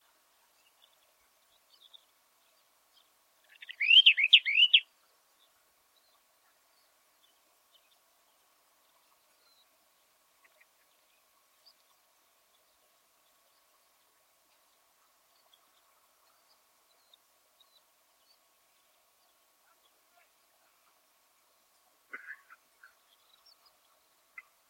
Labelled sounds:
Desert Whitethroat (Curruca minula)
- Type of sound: song
- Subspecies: margelanica
- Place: Qinghai; near Gonghe, China
- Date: 2005-06-21
- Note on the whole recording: Previously published on AVoCet as AV4324. Certainty: not specifically indicated; recordist normally sees birds recorded and indicates if any question. GPS: Threatened Birds of Asia. Habitat: in a small plantation with trees up to a couple of meters high, mostly about 1.5 meters in the edge of a sort of desert area. noise reduction